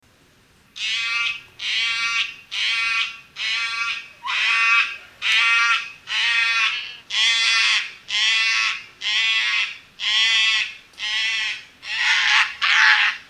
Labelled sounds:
Yellow-tailed Black Cockatoo (Zanda funerea)
- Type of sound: call
- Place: Bunyip State Park, Victoria, Australia
- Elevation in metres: 140
- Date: 2016-01-22 20:45
- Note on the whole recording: calls from a group of apparent young birds that were part of a larger flock along a tall grove of eucalyptus trees near a small creek